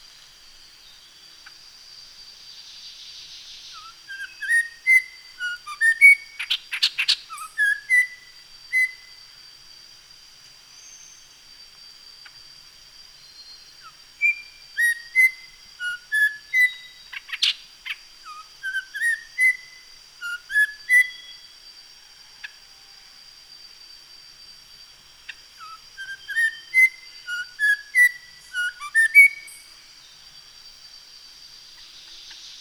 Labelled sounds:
Sooty Ant Tanager (Habia gutturalis)